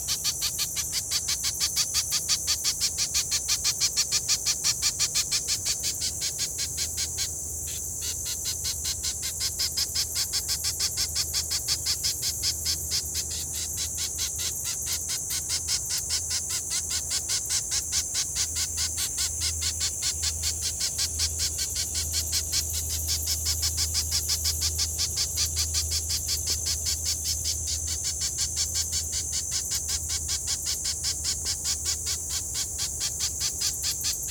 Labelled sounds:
White-eyed Vireo (Vireo griseus)
- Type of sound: scold series
- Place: 12 (near Bossier City), Bossier Parish, Louisiana, United States
- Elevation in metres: 50
- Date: 2014-08-03 09:19
- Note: Adult bird- was in apparent heavy molt